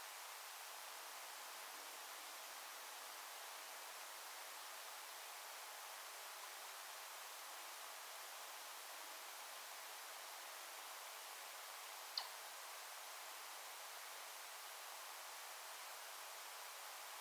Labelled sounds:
Boreal Owl (Aegolius funereus)